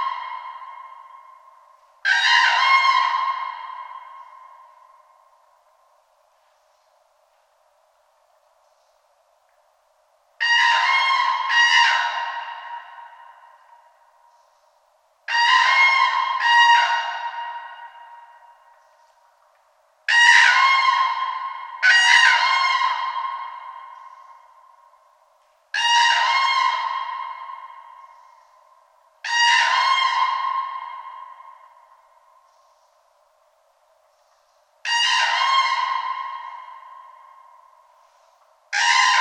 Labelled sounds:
Common Crane (Grus grus)
- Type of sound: call